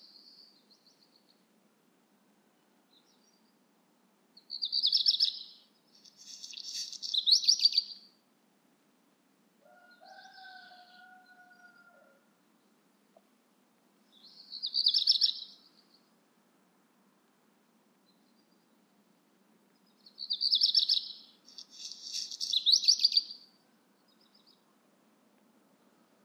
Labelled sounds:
Black Redstart (Phoenicurus ochruros)
- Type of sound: song